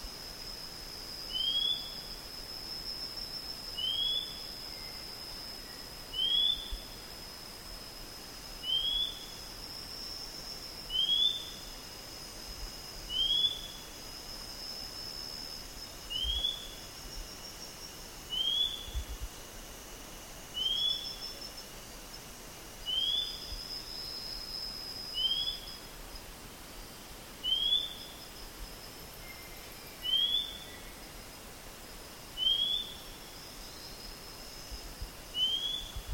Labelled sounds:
Tawny-crowned Greenlet (Tunchiornis ochraceiceps)
- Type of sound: song